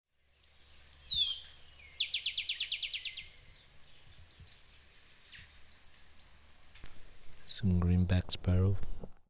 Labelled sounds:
Green-backed Sparrow (Arremonops chloronotus)
- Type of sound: song
- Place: Hopeville, Toledo District, Belize
- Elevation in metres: 10
- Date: 2016-12-06